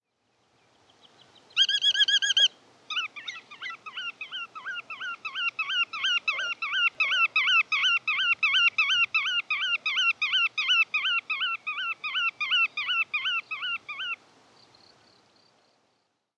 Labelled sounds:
Bar-tailed Godwit (Limosa lapponica)
- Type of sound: flight call, song
- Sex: male
- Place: Övre Soppero, Kiruna Municipality, Norrbottens län, Sweden
- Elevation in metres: 380
- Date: 2021-06-01 08:00
- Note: Undisclosed locality within larger area